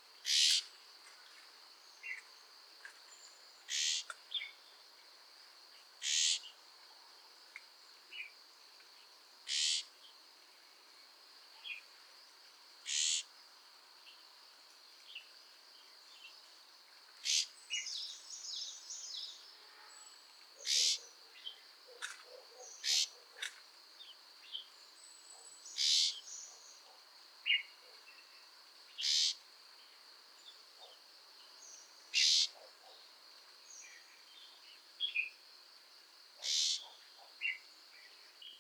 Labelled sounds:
Grey Bush Chat (Saxicola ferreus)
- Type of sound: call